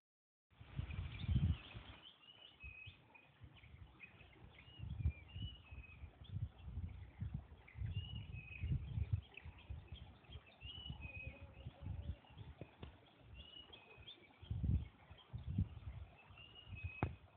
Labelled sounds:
Puff-throated Babbler (Pellorneum ruficeps)
- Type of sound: song
- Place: Nellithurai and Sundapatti R.F., Nilgiris, Tamil Nadu, India
- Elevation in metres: 500
- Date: 2017-05-19 09:00
- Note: We were on elephant stakeout at a salt-lick adjoining a vibrant stream. Lush tall evergreen forest all around. The bird was singing from the dense bushes, evidently flying from one to the next, as the sound moved about in an almost straight line